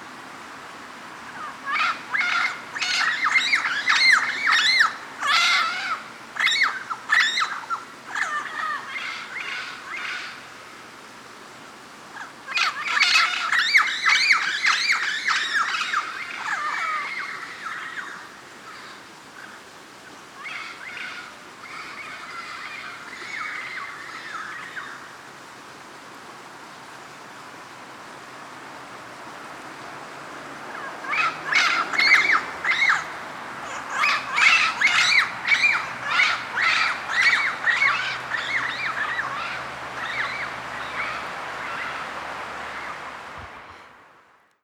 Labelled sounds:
Yellow-headed Amazon (Amazona oratrix)
- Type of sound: call